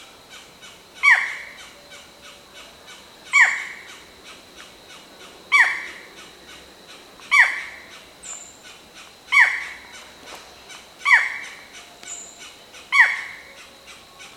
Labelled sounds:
Barred Forest Falcon (Micrastur ruficollis)
- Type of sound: song
- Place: Reserva Natural Privada Chajbaoc, Alta Verapaz, Guatemala
- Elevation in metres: 1300
- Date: 2015-04-05 16:00